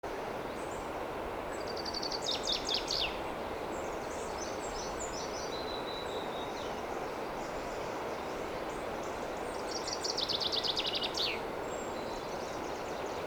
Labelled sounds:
Common Chaffinch (Fringilla coelebs)
- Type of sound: song
- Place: Sym, Astara, Azerbaijan
- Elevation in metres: 500
- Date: 2019-04-17 08:30